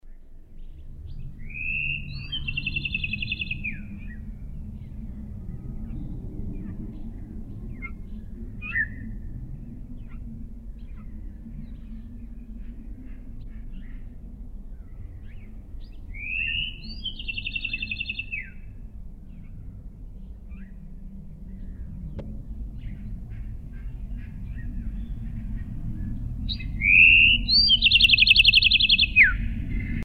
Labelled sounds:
Bewick's Wren (Thryomanes bewickii)
- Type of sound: song
- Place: Mundo de las Columnas, Huichapan, Hidalgo, Mexico
- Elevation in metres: 2100
- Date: 2014-03-20 10:00